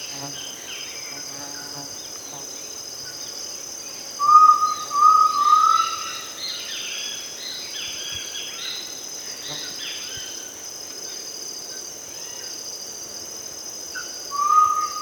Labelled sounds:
Undulated Tinamou (Crypturellus undulatus)
- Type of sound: song
- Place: Mbaraca, Tacuatí, San Pedro, Paraguay
- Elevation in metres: 150
- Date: 2014-09-14 08:30